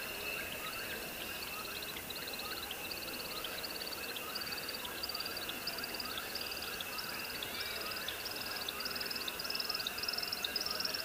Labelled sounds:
American Woodcock (Scolopax minor)